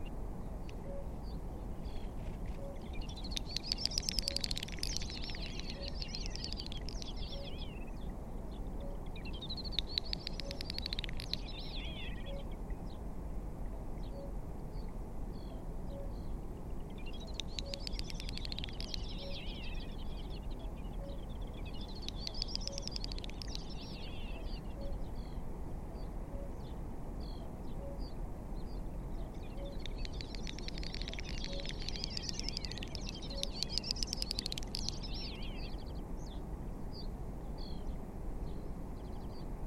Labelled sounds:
Great Snipe (Gallinago media)